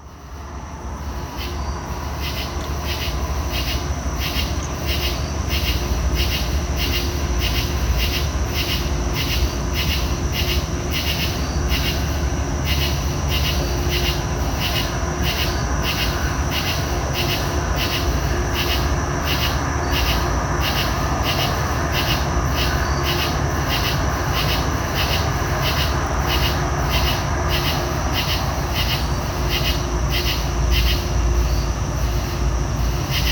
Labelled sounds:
Pterophylla camellifolia
- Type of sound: calling song
- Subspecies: camellifolia
- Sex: male
- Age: adult
- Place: Yard, Croton, New York, United States
- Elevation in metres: 30
- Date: 2022-07-25 01:00
- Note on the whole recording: Single male recorded out a window of a suburban house. P. camellifolia is the loud, rhythmic, grating "cha-cha" call. This large, green species lives in the tops of deciduous trees and is rarely seen. This particular male almost always gave this call in twos, but threes are also common in this northern subspecies. The English word "katydid" describing any member of the family Tettigoniidae comes directly from the three-noted calling song of this insect. The usual vernacular name is "Common True Katydid"